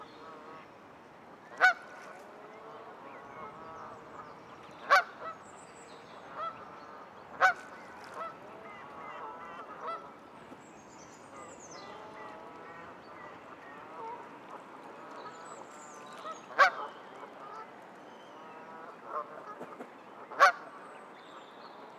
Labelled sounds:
Canada Goose (Branta canadensis)
- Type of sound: call
- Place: West Park, Wolverhampton, United Kingdom
- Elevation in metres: 130
- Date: 2024-02-14 08:57